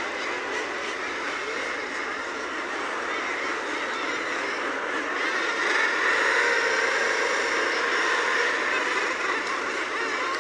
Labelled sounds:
Common Murre (Uria aalge)
- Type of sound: call